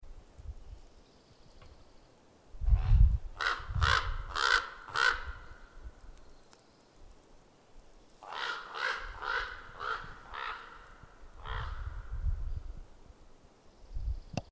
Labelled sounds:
Northern Raven (Corvus corax)
- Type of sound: call
- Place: Manzanita Lake, Lassen National Park, California, United States
- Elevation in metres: 1800
- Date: 2017-07-08 08:00